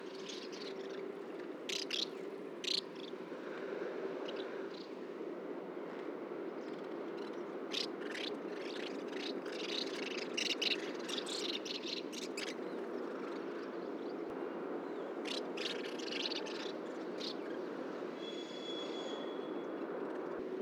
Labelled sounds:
Siberian House Martin (Delichon lagopodum)
- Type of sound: call
- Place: Tankhoy station (near Tankhoi), Kabansky District, Respublika Buryatiya, Russian Federation
- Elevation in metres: 480
- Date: 2013-06-11 08:00